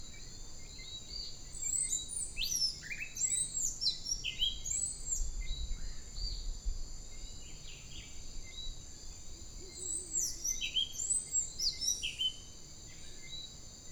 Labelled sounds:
Brown Trembler (Cinclocerthia ruficauda)
- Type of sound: song
- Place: Le Gosier, Le Gosier, Grande-Terre, France
- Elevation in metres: 40
- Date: 2017-06-10 07:00